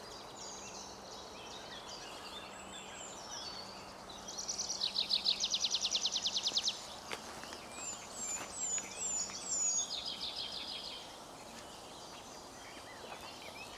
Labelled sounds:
Tree Pipit (Anthus trivialis)
- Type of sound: song
- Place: Leersum, Utrechtse Heuvelrug, Utrecht, Netherlands
- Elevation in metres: 5
- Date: 2020-06-10 8:30